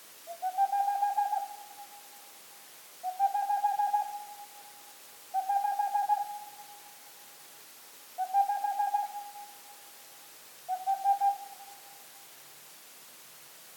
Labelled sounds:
Boreal Owl (Aegolius funereus)
- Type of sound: song